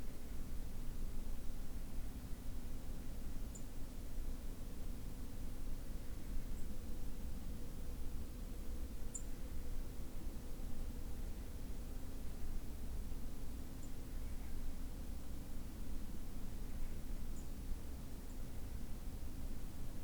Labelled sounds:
Song Thrush (Turdus philomelos)
- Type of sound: nocturnal flight call
- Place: Almansil (near Faro), Loulé, Faro, Portugal
- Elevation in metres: 10
- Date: 2023-11-22 02:43